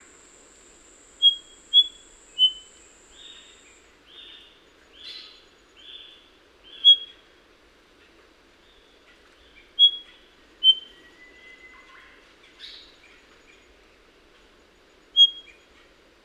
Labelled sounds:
Grey Whistler (Pachycephala simplex)
- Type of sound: song
- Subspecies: peninsulae
- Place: Daintree, Queensland, Australia
- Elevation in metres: 20
- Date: 2009-09-05 11:00
- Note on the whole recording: short song phrases